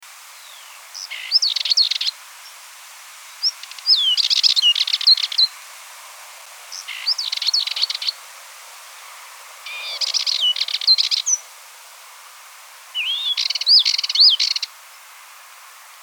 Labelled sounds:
Dartford Warbler (Curruca undata)
- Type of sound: song
- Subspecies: dartfordiensis
- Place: c3km E of Lyndhurst, New Forest, Hampshire, England, United Kingdom
- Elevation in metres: 20
- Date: 2016-06-17 15:11